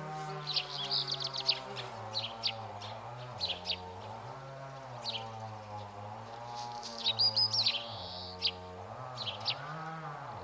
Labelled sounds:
Black Redstart (Phoenicurus ochruros)
- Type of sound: song